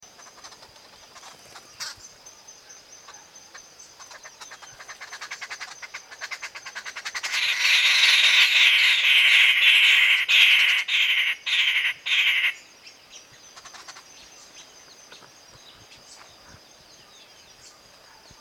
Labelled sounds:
Arrow-marked Babbler (Turdoides jardineii)
- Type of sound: song
- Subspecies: emini
- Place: Songo, Chemelil District, Kenya
- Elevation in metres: 1400
- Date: 2016-10-27 08:30